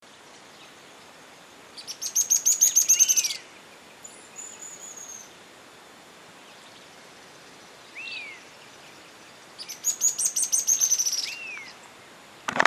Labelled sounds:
Grey-headed Spinetail (Cranioleuca semicinerea)
- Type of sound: song
- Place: Fazenda Nova, Brejo da Madre de Deus, Pernambuco, Brazil
- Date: 2015-04-15